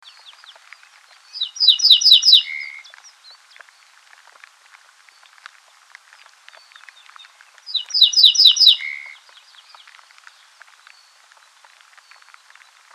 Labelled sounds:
Ortolan Bunting (Emberiza hortulana)
- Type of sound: drumming, song
- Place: Ulaganskiy rayon, Altay, Russian Federation
- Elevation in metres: 1300
- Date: 2013-07-01